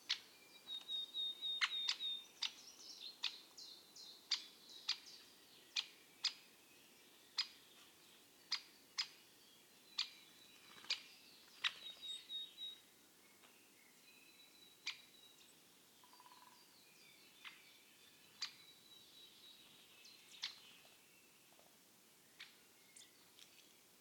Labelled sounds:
Great Spotted Woodpecker (Dendrocopos major)